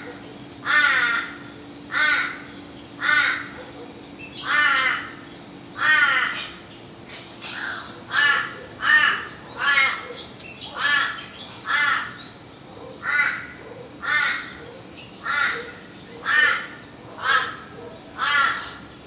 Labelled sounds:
Torresian Crow (Corvus orru)
- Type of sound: call